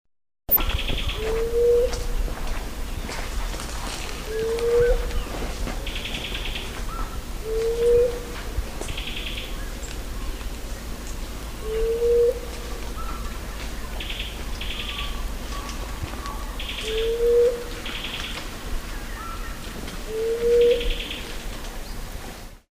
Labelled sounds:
Blue-headed Quail-Dove (Starnoenas cyanocephala)
- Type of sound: song
- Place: Reserva de Fauna Bermejas, E of Playa Giron, Cienfuegos, Cuba
- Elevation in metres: 15
- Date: 2002-01-26